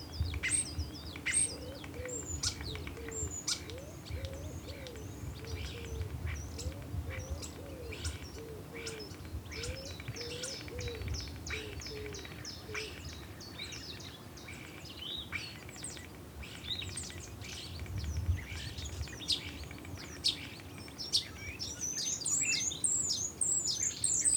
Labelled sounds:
Common Starling (Sturnus vulgaris)